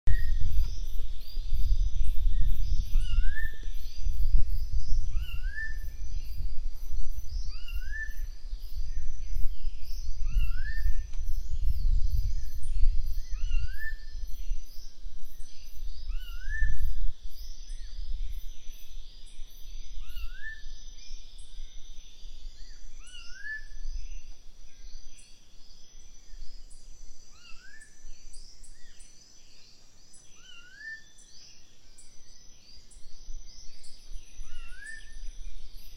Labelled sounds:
Rufous-bellied Thrush (Turdus rufiventris)
- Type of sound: call
- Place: Guapiara, São Paulo, Brazil
- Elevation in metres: 850
- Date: 2019-12-28 18:24
- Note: Bird called more than 10 mins from lower- or mid-storey, uninterrupted, in primary rainforest next to Pousada Lontra, Intervales State Park. Not seen. Perhaps Rufous-bellied Thrush? Recording not modified